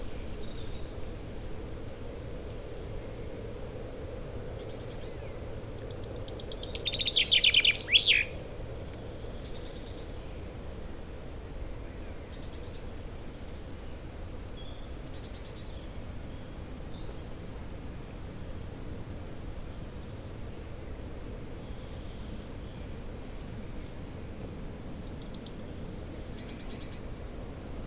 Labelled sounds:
Common Chaffinch (Fringilla coelebs)
- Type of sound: song
- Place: Schoorl, Bergen, Noord-Holland, Netherlands
- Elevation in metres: 50
- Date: 2016-05-26 15:45
- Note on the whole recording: in coniferous forest in the dunes